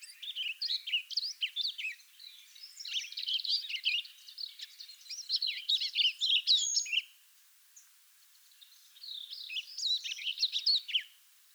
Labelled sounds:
Warbling Vireo (Vireo gilvus)
- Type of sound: subsong